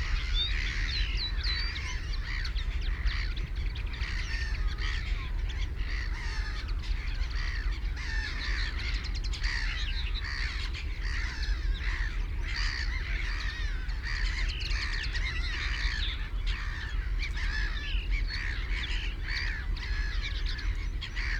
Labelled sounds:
Common Linnet (Linaria cannabina)